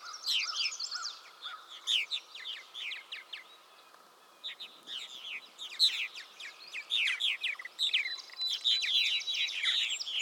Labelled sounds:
Purple Martin (Progne subis)